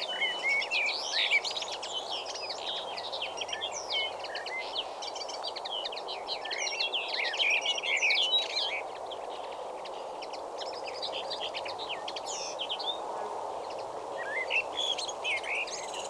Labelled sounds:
Common Linnet (Linaria cannabina)
- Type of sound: song